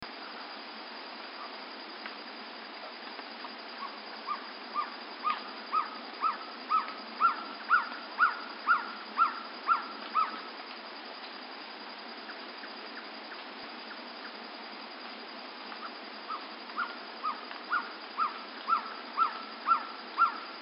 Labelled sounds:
Amazonian Trogon (Trogon ramonianus)
- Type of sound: song
- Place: Floresta Ombrófila de Transição, Mata da Água Fria, Guaraí, Tocantins, Brazil
- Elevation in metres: 280
- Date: 2014-03-18 07:00